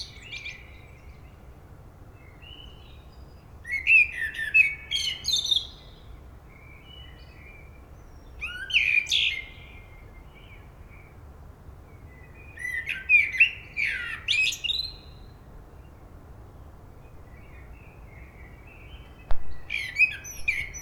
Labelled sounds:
Common Blackbird (Turdus merula)
- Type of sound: song